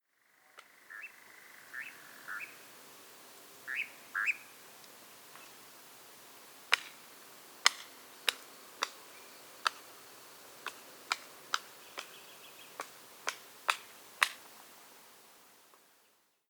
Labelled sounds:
European Nightjar (Caprimulgus europaeus)
- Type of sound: flight call, wing flaps
- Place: Italy Avesa, Verona, Veneto, Italy
- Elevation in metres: 100
- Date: 2011-05-13 21:30